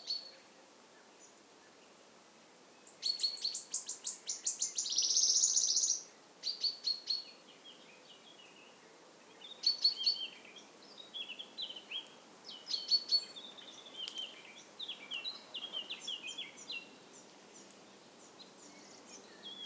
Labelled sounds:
Wood Warbler (Phylloscopus sibilatrix)
- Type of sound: song